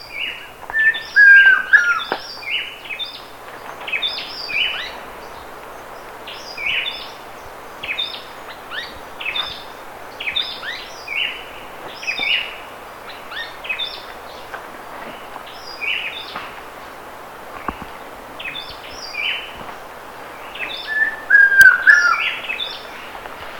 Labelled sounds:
Chestnut-crowned Antpitta (Grallaria ruficapilla)
- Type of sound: song
- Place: Old Chiriboga Road, Pichincha, Ecuador
- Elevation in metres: 2450
- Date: 1998-03-08